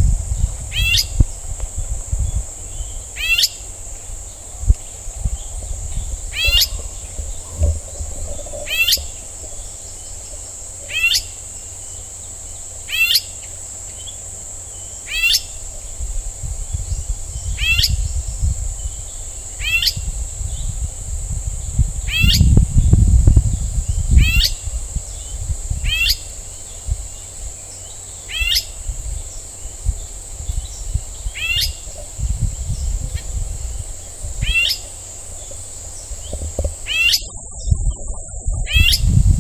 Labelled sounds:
Olive Bulbul (Iole viridescens)
- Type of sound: call